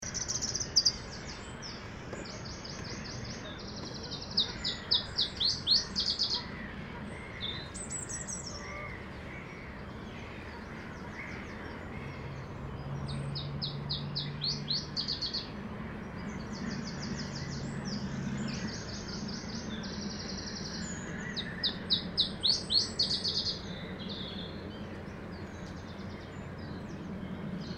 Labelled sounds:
Iberian Chiffchaff (Phylloscopus ibericus)
- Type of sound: song
- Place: Great Britain (near London), Greater London, England, United Kingdom
- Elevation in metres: 10
- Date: 2020-05-06 09:25